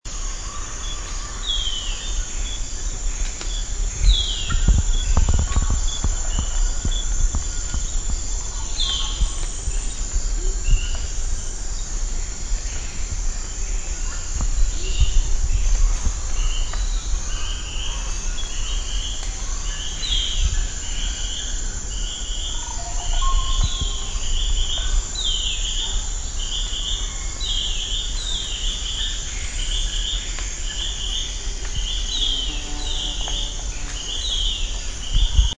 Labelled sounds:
White-browed Hawk (Leucopternis kuhli)
- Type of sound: call
- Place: Belo Monte, right bank of Rio Xingu, Pará, Brazil
- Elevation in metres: 70
- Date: 2008-02-04 08:00
- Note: two birds, not seen